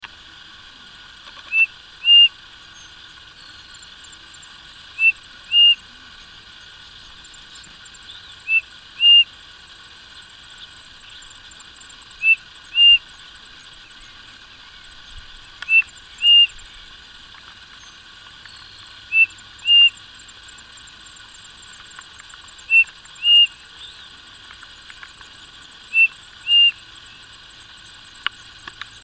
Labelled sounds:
Striped Cuckoo (Tapera naevia)
- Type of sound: song
- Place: Assentamentos no pé da Serra Grande-Pão de Açúcar-alagoas-Brasil, Brazil
- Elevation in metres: 320
- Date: 2012-11-05 08:00